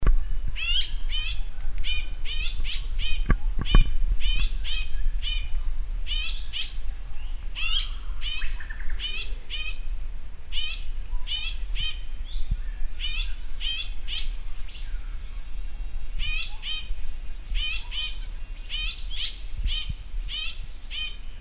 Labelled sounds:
Olive Bulbul (Iole viridescens)
- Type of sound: call
- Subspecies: cinnamomeoventris
- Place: Kaeng Krachan National Park, Tambon Huai Mae Priang, Amphoe Kaeng Krachan, Chang Wat Phetchaburi, Thailand
- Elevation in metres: 950
- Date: 2012-06-12 17:30